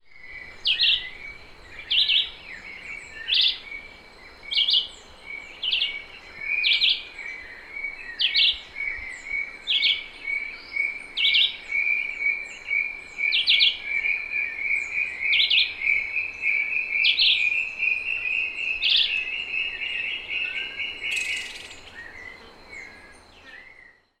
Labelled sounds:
Chivi Vireo (Vireo chivi)
- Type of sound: call, song
- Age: adult
- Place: RPPN Fazenda Renópolis, Santo Antônio do Pinhal, São Paulo, Brazil
- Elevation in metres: 1400
- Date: 2017-04-21 08:07